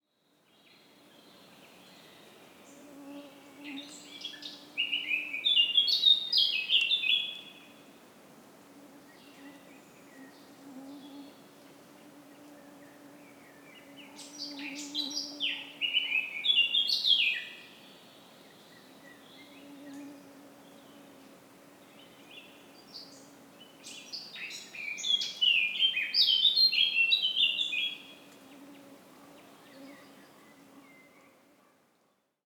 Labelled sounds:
Eurasian Blackcap (Sylvia atricapilla)
- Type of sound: song
- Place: Gmina Wyry (near Wyry), Powiat mikołowski, Śląskie, Poland
- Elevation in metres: 280
- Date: 2021-06-21 21:05